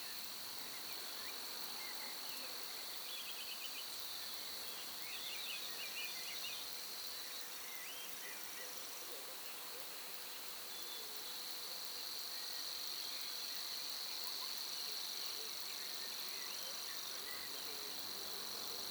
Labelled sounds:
Savi's Warbler (Locustella luscinioides)